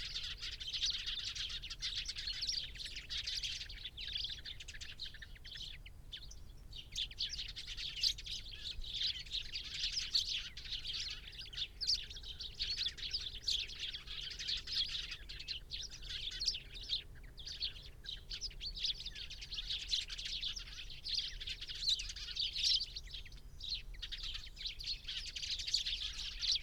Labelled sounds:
Eurasian Tree Sparrow (Passer montanus)
- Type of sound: call